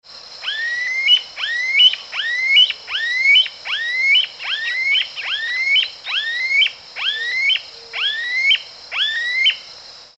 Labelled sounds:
Smooth-billed Ani (Crotophaga ani)
- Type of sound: song
- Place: Estancia San Juan Poriahu, Corrientes, Argentina
- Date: 1998-06-14